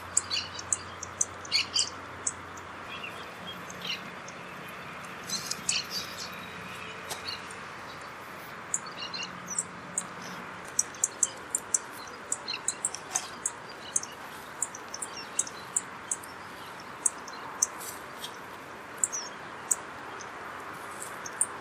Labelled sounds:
Grassland Sparrow (Ammodramus humeralis)
- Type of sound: call